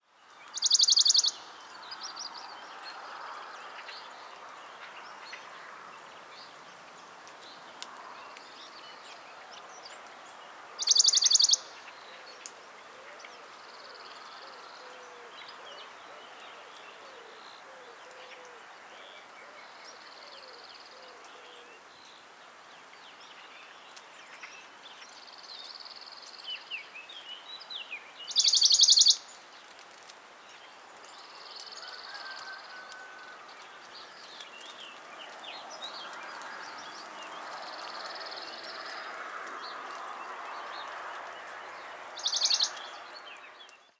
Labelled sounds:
Western Bonelli's Warbler (Phylloscopus bonelli)
- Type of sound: song
- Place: Cagnac-les-Mines, Tarn, Occitanie, France
- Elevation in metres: 300
- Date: 2017-04-01 11:30